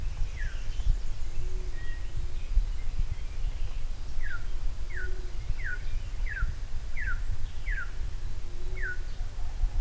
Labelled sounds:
Scarlet-rumped Cacique (Cacicus microrhynchus)
- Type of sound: subsong
- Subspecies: pacificus
- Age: adult
- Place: Distrito Metropolitano de Quito, Pichincha, Parroquia Nanegalito, Nueva Granada, Hacienda Los Yumbos, Ecuador
- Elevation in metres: 1600
- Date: 2023-11-12 07:21